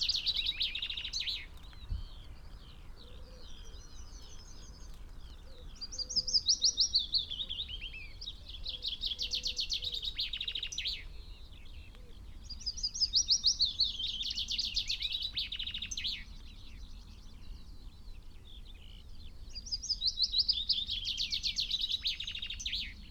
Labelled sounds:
Willow Warbler (Phylloscopus trochilus)
- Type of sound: song